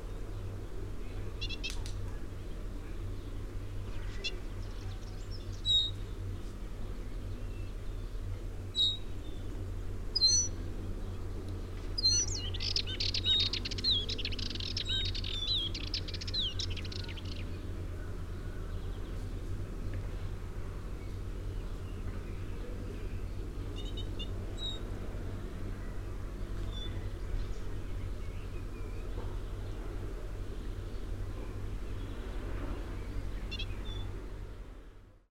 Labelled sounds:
Corsican Finch (Carduelis corsicana)
- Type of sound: call